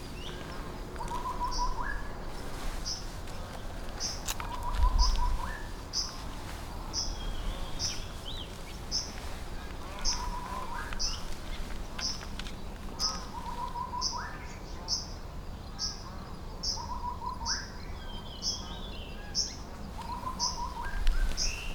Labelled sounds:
Arctic Warbler (Phylloscopus borealis)
- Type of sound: call